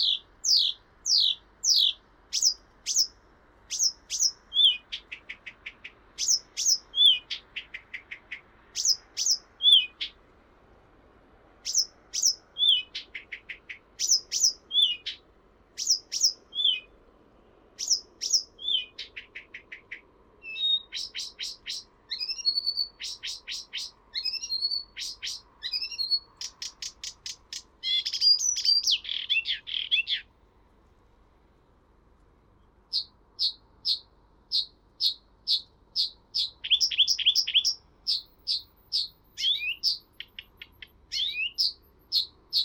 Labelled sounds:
Blyth's Reed Warbler (Acrocephalus dumetorum)
- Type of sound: song